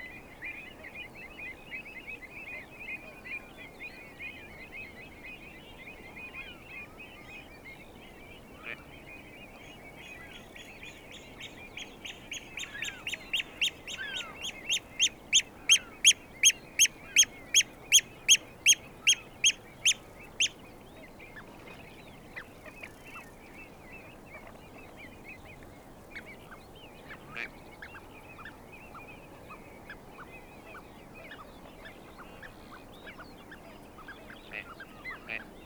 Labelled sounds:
Gadwall (Mareca strepera)
- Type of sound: call